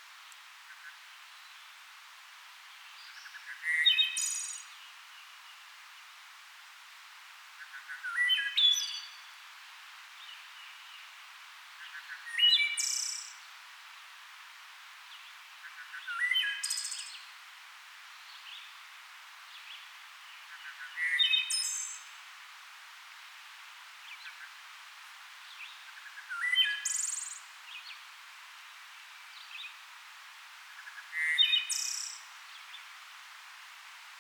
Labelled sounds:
Wood Thrush (Hylocichla mustelina)
- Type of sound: song